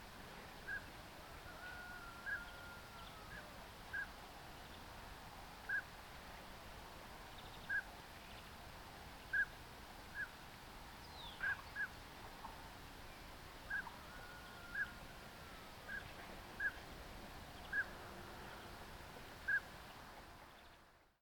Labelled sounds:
Northern Pintail (Anas acuta)
- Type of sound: call
- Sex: female, male
- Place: Arrondissement de Fontenay-le-Comte (near Lairoux), Vendée, Pays de la Loire, France
- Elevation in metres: 0
- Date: 2022-02-25 11:30